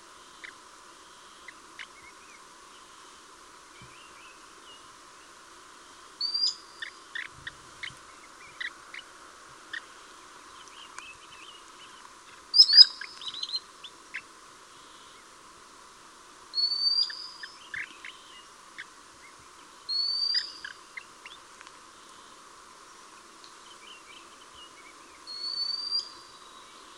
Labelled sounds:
Common Sandpiper (Actitis hypoleucos)
- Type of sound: call